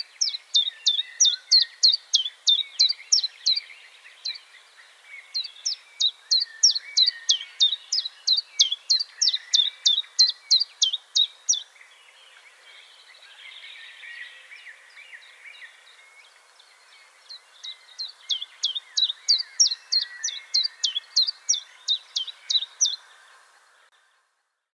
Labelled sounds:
Common Chiffchaff (Phylloscopus collybita)
- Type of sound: song